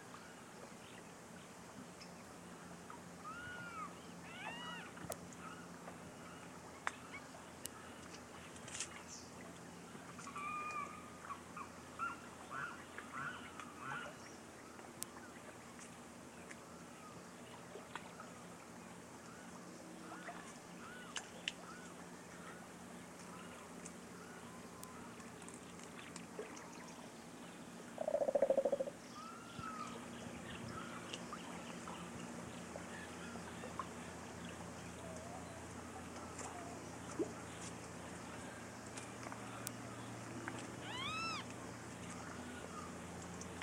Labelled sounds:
Stripe-backed Bittern (Ixobrychus involucris)
- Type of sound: call